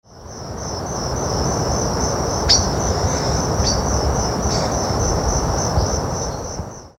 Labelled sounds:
Silver-beaked Tanager (Ramphocelus carbo)
- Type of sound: call
- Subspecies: carbo
- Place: Morona-Santiago: e-slope Cord. de Cutucú: Uuntsuants, Ecuador
- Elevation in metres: 525
- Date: 2002-01-30